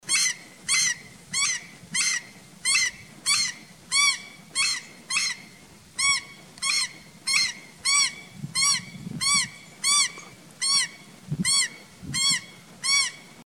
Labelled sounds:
Andean Gull (Chroicocephalus serranus)
- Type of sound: song
- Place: Bulan (Jose Victor Izquierdo), Paute, Azuay, Ecuador
- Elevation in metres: 2900
- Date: 2019-10-29 09:00